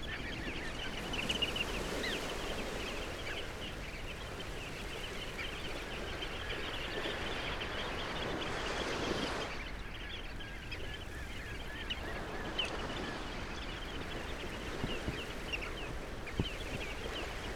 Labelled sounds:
Sanderling (Calidris alba)
- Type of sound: call